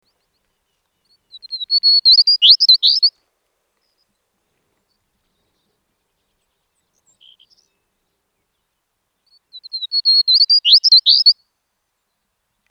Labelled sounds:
Smith's Longspur (Calcarius pictus)
- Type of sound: song
- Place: Dempster Highway KM 449, Yukon, Canada
- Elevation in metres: 600
- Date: 2014-06-07 07:00
- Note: natural vocalization; song from bird from a neighboring territory as the bird in XC181806. In this cut it flew into the same perch being used by the male in XC181806, chased that bird away, and gave these two songs. Afterwards the bird flew back to its territory